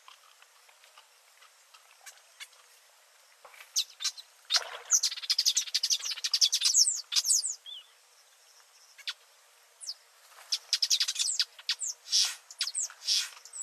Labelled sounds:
Black-headed Weaver (Ploceus melanocephalus)